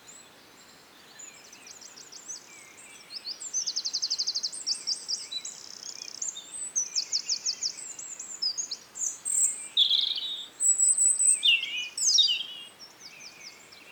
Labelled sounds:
European Robin (Erithacus rubecula)
- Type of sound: song